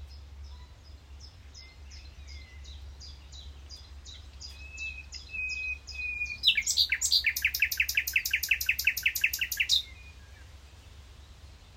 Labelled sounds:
Common Nightingale (Luscinia megarhynchos)
- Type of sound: song